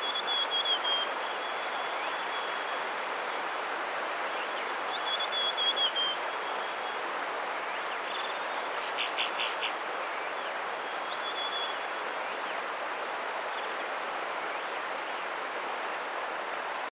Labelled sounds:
Rufous Sibia (Heterophasia capistrata)